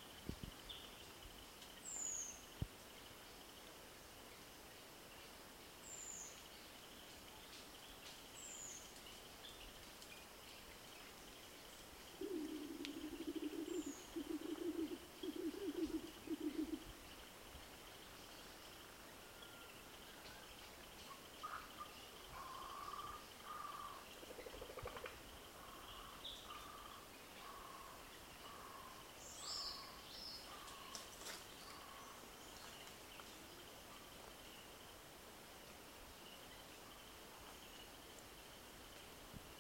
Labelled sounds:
Sao Tome Olive Pigeon (Columba thomensis)
- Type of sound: song